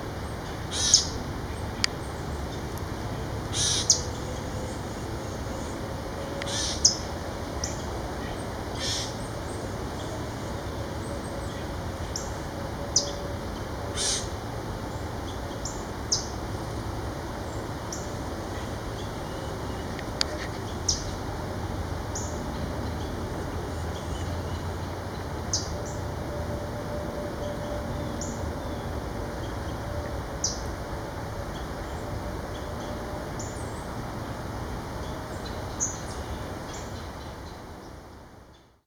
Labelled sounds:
Blackpoll Warbler (Setophaga striata)
- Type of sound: call